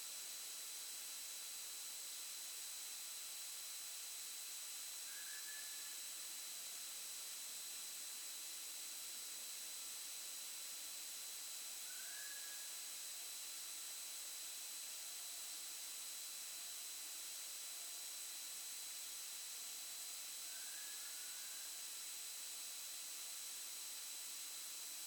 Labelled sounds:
Eurasian Curlew (Numenius arquata)
- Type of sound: nocturnal flight call